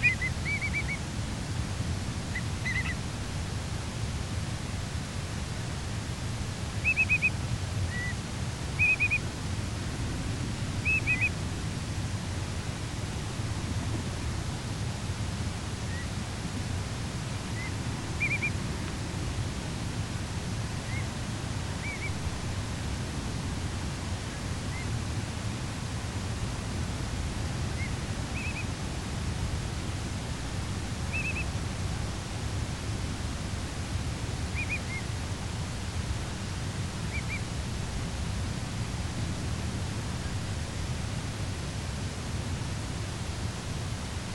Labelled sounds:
Eurasian Whimbrel (Numenius phaeopus)
- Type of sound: nocturnal flight call